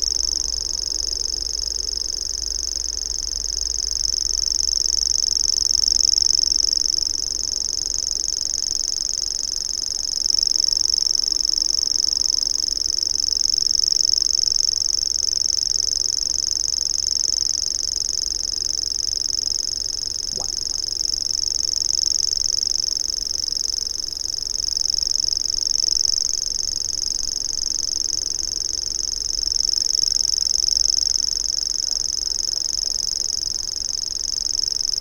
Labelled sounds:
Common Grasshopper Warbler (Locustella naevia)
- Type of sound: song